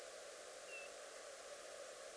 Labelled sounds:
European Golden Plover (Pluvialis apricaria)
- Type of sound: nocturnal flight call
- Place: Hov, Uppsala, Uppsala län, Sweden
- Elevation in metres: 30
- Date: 2023-04-23 02:38